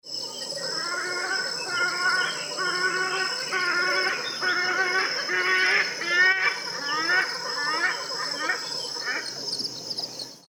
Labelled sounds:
Black-and-white-casqued Hornbill (Bycanistes subcylindricus)
- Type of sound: call
- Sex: male
- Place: Sempaya, Semuliki National Park, Bundibugyo, Western Region, Uganda
- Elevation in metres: 700
- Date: 2015-03-07 06:14
- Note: One male calling with other individuals nearby. Habitat: secondary evergreen forest, field